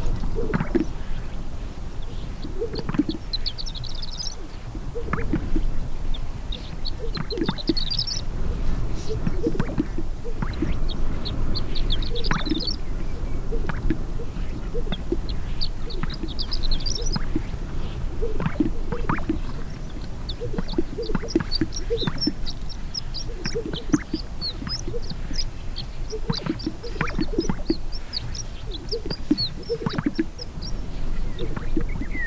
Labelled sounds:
Sage Grouse (Centrocercus urophasianus)
- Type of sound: song